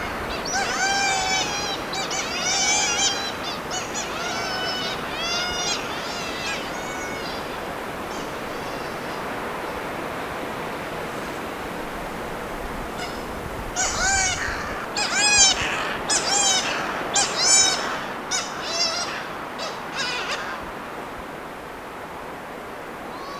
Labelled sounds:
Pink-footed Shearwater (Ardenna creatopus)
- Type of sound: call